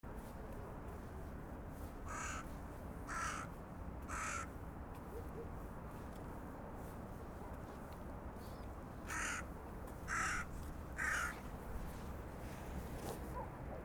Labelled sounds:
Hooded Crow (Corvus cornix)
- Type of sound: call
- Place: Cheboksary, gorod Cheboksary, Chuvashia, Russian Federation
- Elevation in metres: 150
- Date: 2013-11-12 11:30